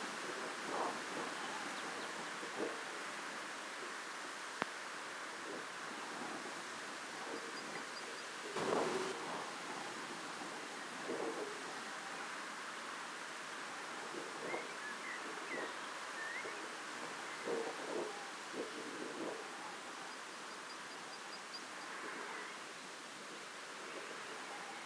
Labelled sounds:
Meadow Pipit (Anthus pratensis)